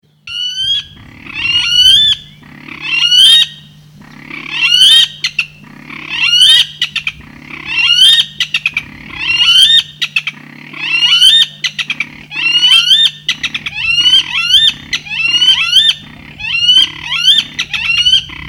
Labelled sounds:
Blackish Rail (Pardirallus nigricans)
- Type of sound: song
- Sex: female, male
- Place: Teresópolis, Rio de Janeiro, Brazil
- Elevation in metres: 950
- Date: 2006-09-07 08:00
- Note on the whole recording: Voices of two birds, perharps a couple